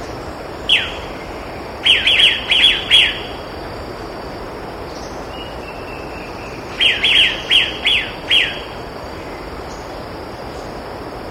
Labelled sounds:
Yungas Manakin (Chiroxiphia boliviana)
- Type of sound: calling at lek